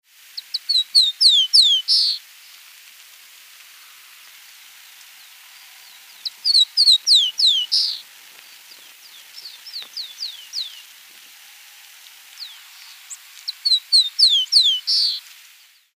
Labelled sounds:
Rufous-collared Sparrow (Zonotrichia capensis)
- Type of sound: song
- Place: Cuesta de Los Terneros, San Rafael, Mendoza, Argentina
- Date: 2004-02-13